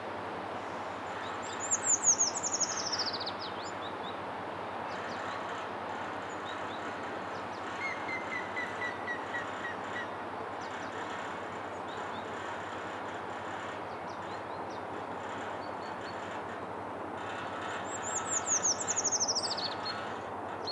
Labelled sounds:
Eurasian Treecreeper (Certhia familiaris)
- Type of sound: song
- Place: Tartu, Tartu City, Tartu maakond, Estonia
- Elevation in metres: 40
- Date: 2023-03-17 08:15